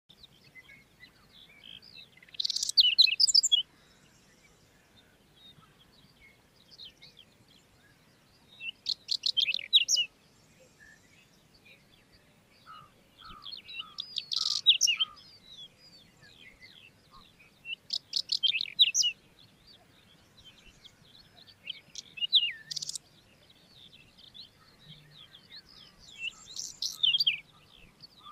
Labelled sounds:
Whinchat (Saxicola rubetra)
- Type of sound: song
- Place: Dahme-Spreewald (near Heidesee), Brandenburg, Germany
- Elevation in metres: 40
- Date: 2018-05-13 05:50